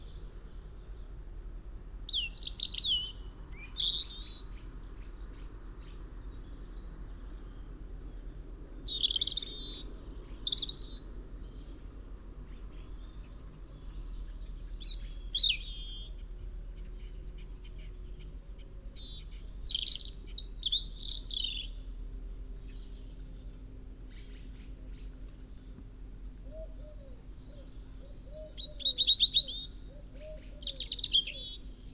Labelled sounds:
European Robin (Erithacus rubecula)
- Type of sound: song
- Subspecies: melophilus
- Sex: male
- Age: adult
- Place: Ryedale District, (near Helperthorpe), North Yorkshire, England, United Kingdom
- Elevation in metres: 80
- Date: 2021-01-24 08:24